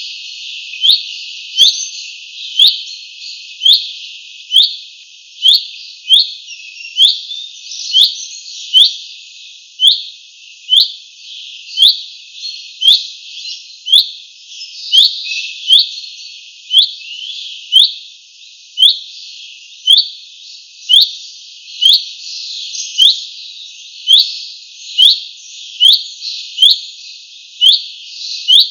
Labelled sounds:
Common Chaffinch (Fringilla coelebs)
- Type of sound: call